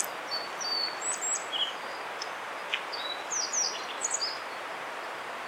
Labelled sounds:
Yellow Bunting (Emberiza sulphurata)
- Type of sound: song
- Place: Karuizawa Yacho No Mori, Nagano, Japan
- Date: 2018-05-14 10:01